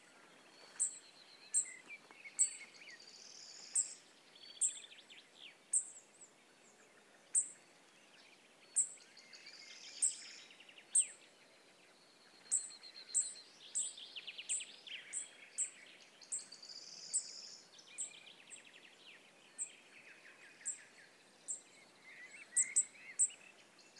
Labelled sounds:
Hawfinch (Coccothraustes coccothraustes)
- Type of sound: call
- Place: Emine Hills, Nesebar, Bulgaria
- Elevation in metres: 100
- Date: 2022-05-11 09:31